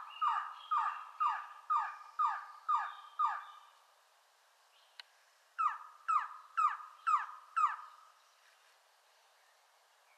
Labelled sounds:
Mountain Trogon (Trogon mexicanus)
- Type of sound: song